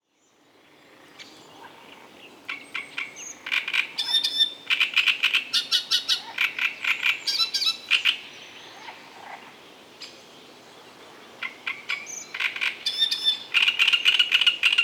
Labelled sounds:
Great Reed Warbler (Acrocephalus arundinaceus)
- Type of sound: song
- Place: Gmina Wyry (near Tychy), Powiat mikołowski, śląskie, Poland
- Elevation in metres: 260
- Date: 2021-06-19 07:35
- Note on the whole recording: Small ponds in the mixed forest, ME 66, Tascam DR-100 MK III